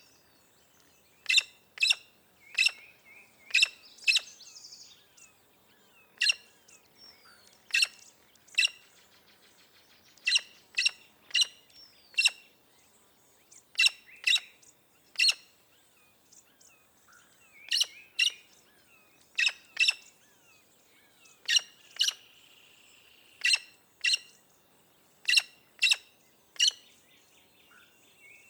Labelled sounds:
Black-throated Magpie-Jay (Calocitta colliei)
- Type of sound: call